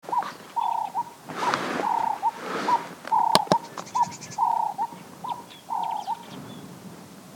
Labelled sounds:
Ring-necked Dove (Streptopelia capicola)
- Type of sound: song
- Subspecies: capicola
- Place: Karoo National Park, South Africa
- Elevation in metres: 1000
- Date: 2013-01-25 07:00